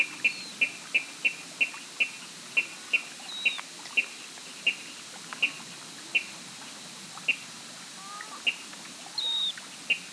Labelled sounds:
Dunlin (Calidris alpina)
- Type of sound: flight call, nocturnal flight call
- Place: Saint-Joachim, Loire-Atlantique, Pays de la Loire, France
- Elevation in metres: 0
- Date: 2019-06-09 00:30